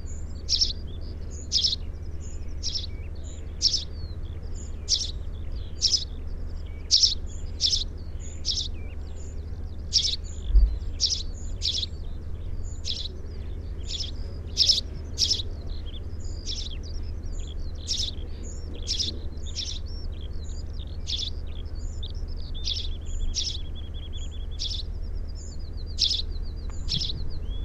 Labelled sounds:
Eurasian Tree Sparrow (Passer montanus)
- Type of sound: call